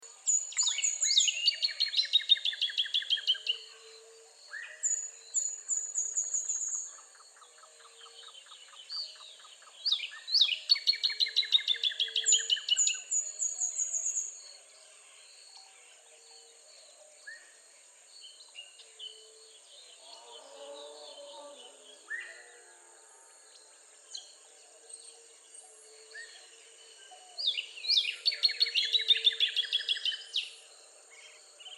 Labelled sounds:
Northern Cardinal (Cardinalis cardinalis)
- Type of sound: song
- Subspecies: affinis
- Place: Arroyo Mentidero y Rio Cuchujaqui, Sonora, Mexico
- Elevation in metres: 200
- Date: 2019-07-28 06:09